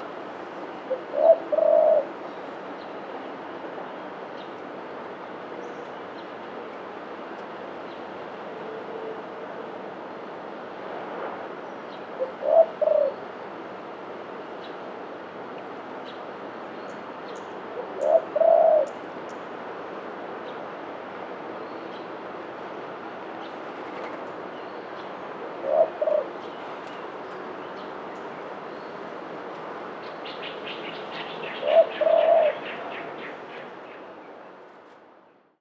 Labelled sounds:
Spotted Dove (Spilopelia chinensis)
- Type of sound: song